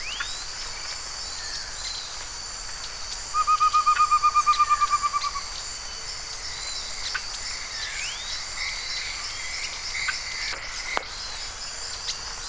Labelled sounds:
Amazonian Pygmy Owl (Glaucidium hardyi)
- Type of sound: song